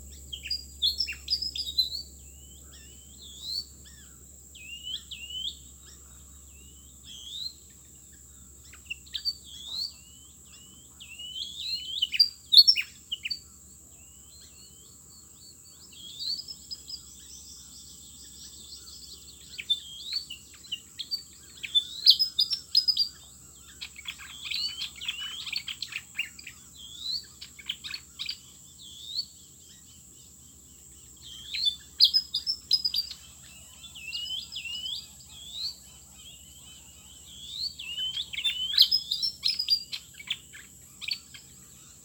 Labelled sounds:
Willie Wagtail (Rhipidura leucophrys)
- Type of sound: song
- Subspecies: picata
- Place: Fogg Dam, Litchfield Municipality, Northern Territory, Australia
- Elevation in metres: 10
- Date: 2022-02-12 07:47